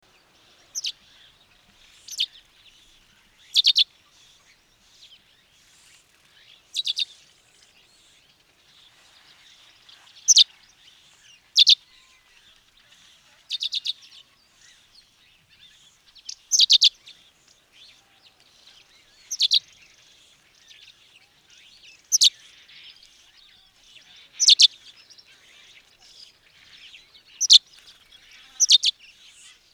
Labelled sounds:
Chestnut Sparrow (Passer eminibey)
- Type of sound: call
- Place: Mega - Moyale Road, 7 km south of Mega, Ethiopia
- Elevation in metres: 1500
- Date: 2015-01-06 13:00
- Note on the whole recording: natural vocalization; calls from a pair of birds perched near the top of a large tree in the backyard of a grass hut, in an area of agriculture with some thornscrub mixed in